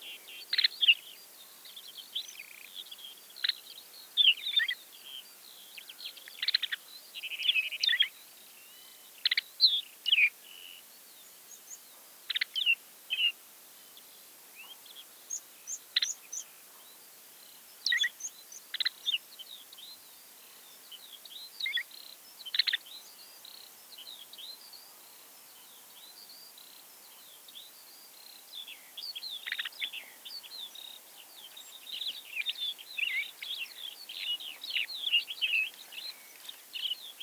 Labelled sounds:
Lapland Longspur (Calcarius lapponicus)
- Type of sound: song